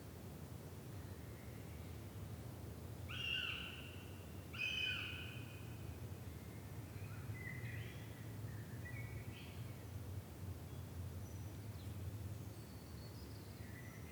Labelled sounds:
Northern Goshawk (Accipiter gentilis)